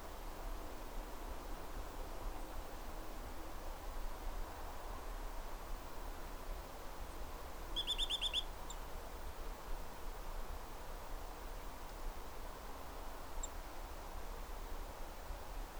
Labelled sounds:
Eurasian Nuthatch (Sitta europaea)
- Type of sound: call